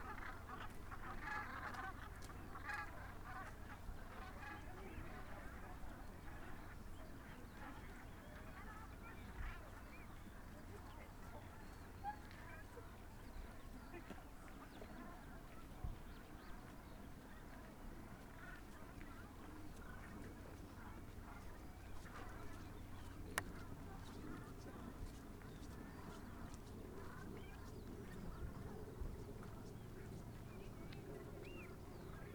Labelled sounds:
Brant Goose (Branta bernicla)